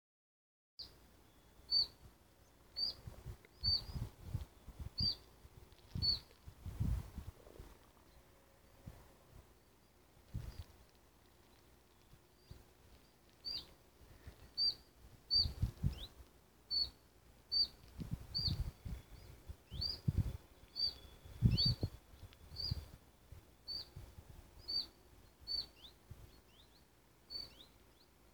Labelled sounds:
Common Chiffchaff (Phylloscopus collybita)
- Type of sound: call
- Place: Mandria, Paphos, Cyprus
- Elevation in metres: 5
- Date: 2014-12-17 12:30
- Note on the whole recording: Recorded on a Samsung Galaxy smartphone. The incessant call of at least one Common Chiffchaff can be heard in a row of casuarina evergreen trees about 300m from the coast. Most calls are of a single 'peep', being the mostly commonly heard call in winter in Cyprus and might be either of the form brevirostris or the race abietinus. The race abietinus was believed to be the most common race in winter while brevirostris was unknown - this is now under review/discussion. On top of a couple of 'peep' calls a 'hweet' can be heard, also a Chiffchaff